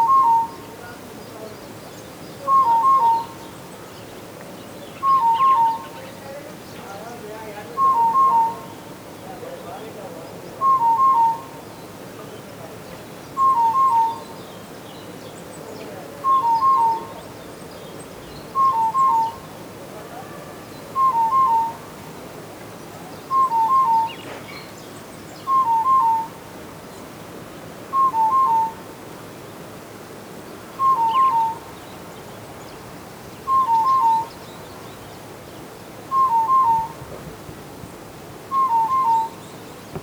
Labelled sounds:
Ethiopian Boubou (Laniarius aethiopicus)
- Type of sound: song